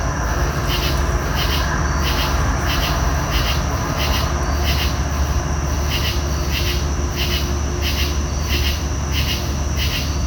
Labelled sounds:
Pterophylla camellifolia
- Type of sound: calling song